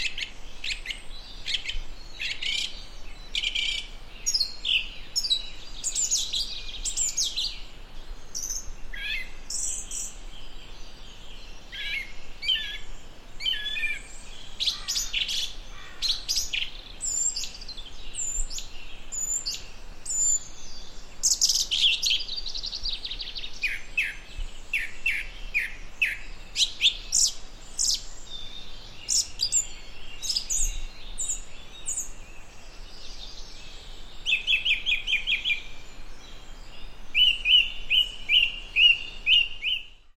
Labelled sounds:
Song Thrush (Turdus philomelos)
- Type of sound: song